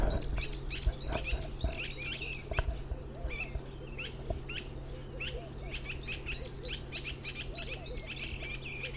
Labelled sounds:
Tawny-flanked Prinia (Prinia subflava)
- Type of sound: call
- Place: Wild Fig Farm, Wild Fig Country Estate, South Africa
- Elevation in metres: 900
- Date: 2018-12-29 08:30
- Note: Calling from mixed thornveld